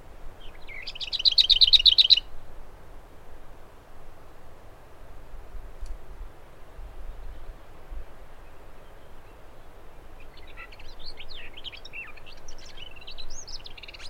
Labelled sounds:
Lesser Whitethroat (Curruca curruca)